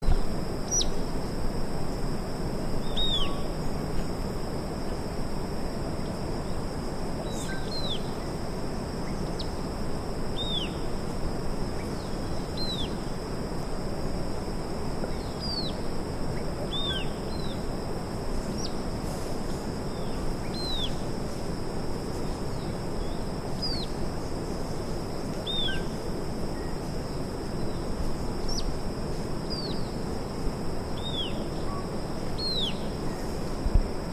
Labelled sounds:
White-capped Tanager (Sericossypha albocristata)
- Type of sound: call
- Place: Vda/La Esperanza San Francisco, Putumayo, Colombia
- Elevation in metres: 1600
- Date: 2016-01-23 10:00
- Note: calls from a small flock